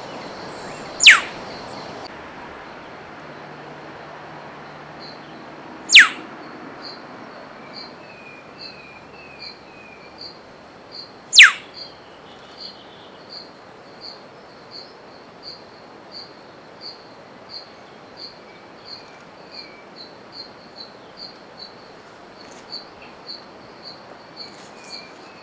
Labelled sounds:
Pollen's Vanga (Xenopirostris polleni)